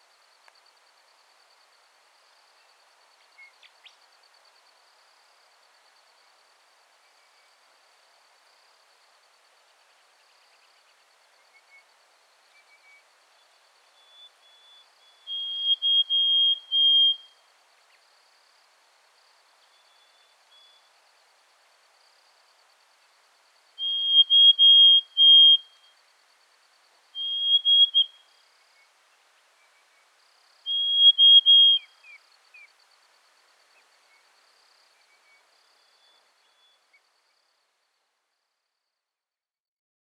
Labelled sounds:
Pied Honeyeater (Certhionyx variegatus)
- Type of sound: song